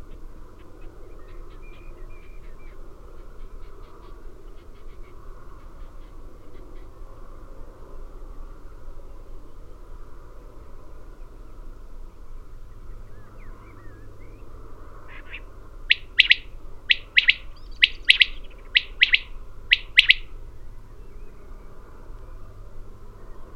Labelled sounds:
Common Quail (Coturnix coturnix)
- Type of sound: call